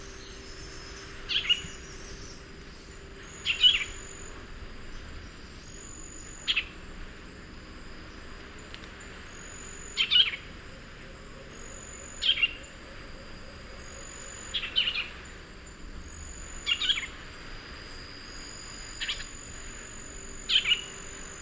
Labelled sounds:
Golden-bellied White-eye (Zosterops uropygialis)
- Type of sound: call
- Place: Kai Kecil, Indonesia
- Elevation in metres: 10
- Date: 2017-08-15 08:30